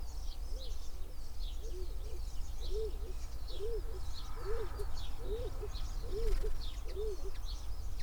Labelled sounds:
Stock Dove (Columba oenas)
- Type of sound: song
- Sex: male
- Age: adult
- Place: Kristinelund, Mörbylånga Municipality, Kalmar län, Sweden
- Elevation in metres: 20
- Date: 2022-05-16 06:42